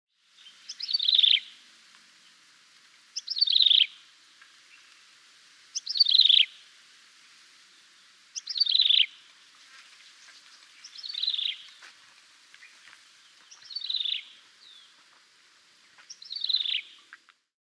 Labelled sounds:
Yellow-bellied Prinia (Prinia flaviventris)
- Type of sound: song
- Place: Kuala Selangor, Selangor., Malaysia
- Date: 2014-06-07 17:45